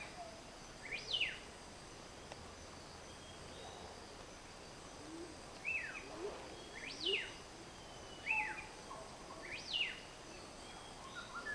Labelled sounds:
Black-winged Monarch (Monarcha frater)
- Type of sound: call